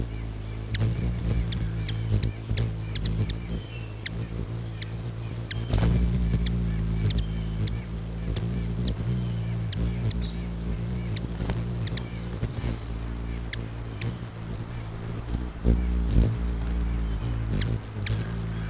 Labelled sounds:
Black-chinned Hummingbird (Archilochus alexandri)
- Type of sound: chip note at feeder. wingbeat sound compare to ruby-throated
- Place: Savannah, Chatham, Georgia, United States
- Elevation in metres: 3
- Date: 2012-12-14 15:00
- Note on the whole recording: Recording was boosted to -6.0dB. No other modifications. The bird was at feeder and the microphone was remotely attached to a camcorder. An increase in intensity reflects the bird exploring the microphone wind screen. The is a wintering event. There is no competition at the feeder normally. The bird was not shy. It was not banded but I believe it was a female. I noticed a distinct difference in the sound of the wing-beat between the two species